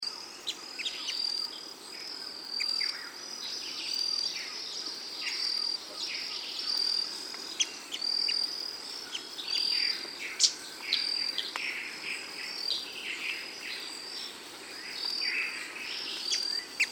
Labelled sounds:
Streak-capped Antwren (Terenura maculata)
- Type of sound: call
- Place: Ubatuba, SP. Folha Seca, Brazil
- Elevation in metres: 10
- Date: 2001-09-09 08:26
- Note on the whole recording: humid forest - single note calls and two quick sequences of a different call type